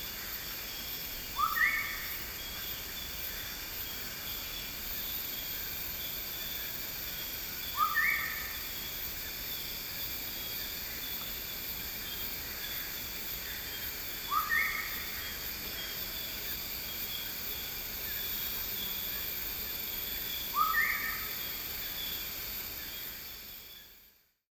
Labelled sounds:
Sunda Scimitar Babbler (Pomatorhinus bornensis)
- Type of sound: call